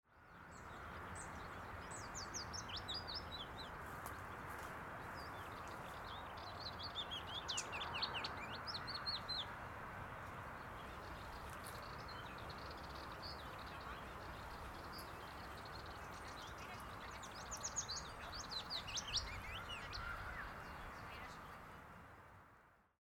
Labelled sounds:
Willow Warbler (Phylloscopus trochilus)
- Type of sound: song
- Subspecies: trochilus
- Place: Baix Llobregat (near El Prat de Llobregat), Barcelona, Catalonia, Spain
- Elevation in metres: 0
- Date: 2022-04-15 11:00